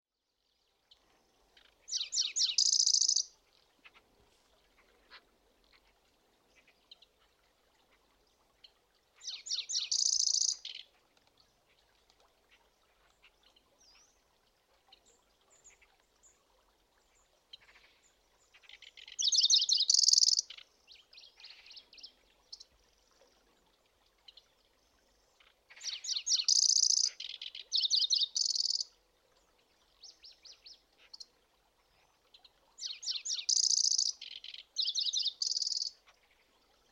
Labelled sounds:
Pallas's Grasshopper Warbler (Helopsaltes certhiola)
- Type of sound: subsong
- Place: Khurkh Bird Ringing Station, Binder, Khentii, Mongolia
- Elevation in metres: 1100
- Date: 2022-08-28 08:00